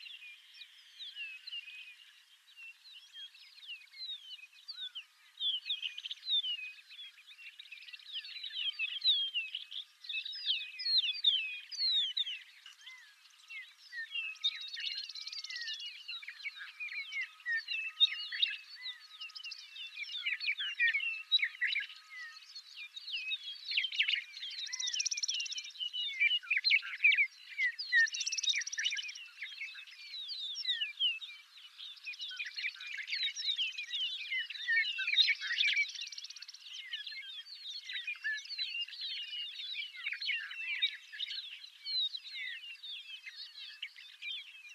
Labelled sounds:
Western Meadowlark (Sturnella neglecta)